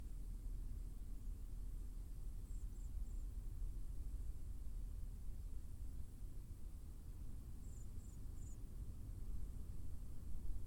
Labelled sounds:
Common Blackbird (Turdus merula)
- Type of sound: call, flight call, nocturnal flight call
- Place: Filey, North Yorkshire, England, United Kingdom
- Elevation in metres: 40
- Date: 2021-03-22 02:05